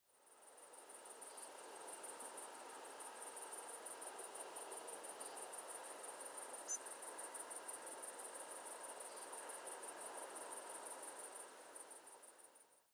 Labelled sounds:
Spotted Flycatcher (Muscicapa striata)
- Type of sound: nocturnal flight call
- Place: Landsort, Nynäshamn Municipality, Stockholms län, Sweden
- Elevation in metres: 10
- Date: 2023-09-01 22:00